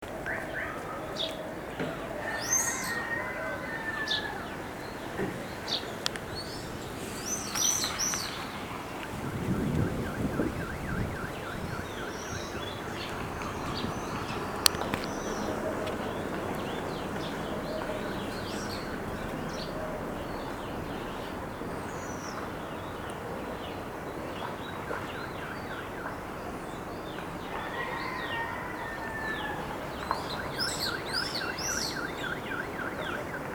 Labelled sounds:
Common Swift (Apus apus)
- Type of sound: flight call
- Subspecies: pekinensis
- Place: Tashkent, Tashkent Province, Uzbekistan
- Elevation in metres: 440
- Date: 2014-05-12 06:00